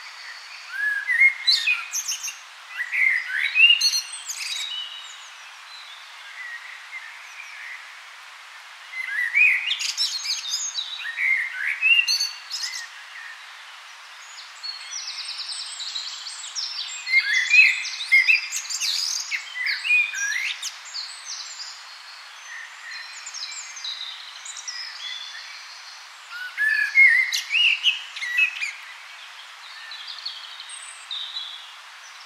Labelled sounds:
Common Blackbird (Turdus merula)
- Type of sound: song